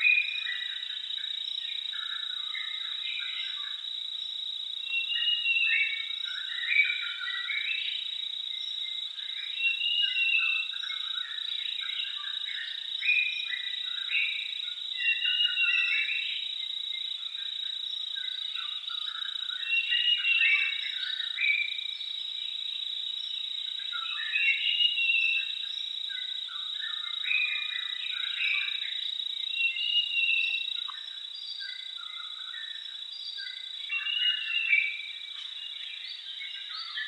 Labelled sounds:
Grey-throated Tit-Flycatcher (Myioparus griseigularis)
- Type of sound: song